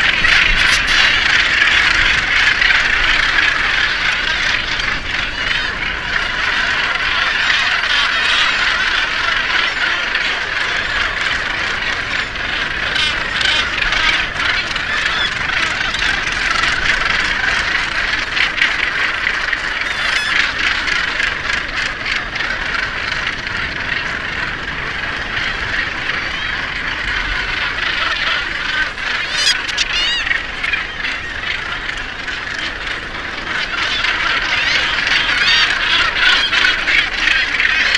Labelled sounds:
Northern Gannet (Morus bassanus)